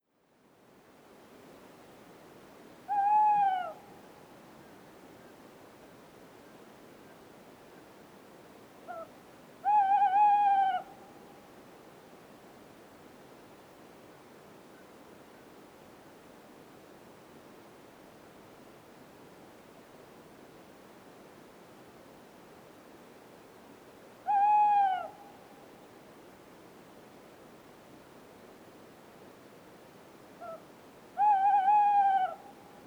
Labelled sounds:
Tawny Owl (Strix aluco)
- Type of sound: song
- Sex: male
- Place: Suureranna küla (near Suureranna), Hiiumaa vald, Hiiu maakond, Estonia
- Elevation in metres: 10
- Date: 2022-05-01 23:30
- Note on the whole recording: Typical song. HPF NR